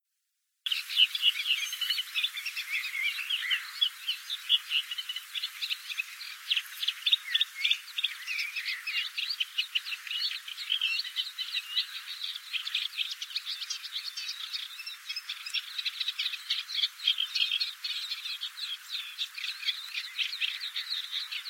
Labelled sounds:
Eurasian Reed Warbler (Acrocephalus scirpaceus)
- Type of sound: song
- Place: Amsterdam, Amsterdam, Noord-Holland, Netherlands
- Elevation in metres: 0
- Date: 2013-05-14 13:00